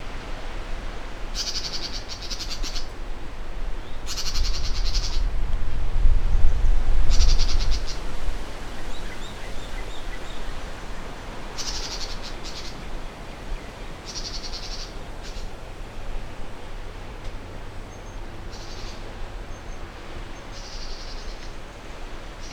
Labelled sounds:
Malagasy Paradise Flycatcher (Terpsiphone mutata)
- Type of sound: call
- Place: Antsiranana Urban, Antsiranana Province, Madagascar
- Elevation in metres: 4
- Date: 2020-08-25 06:30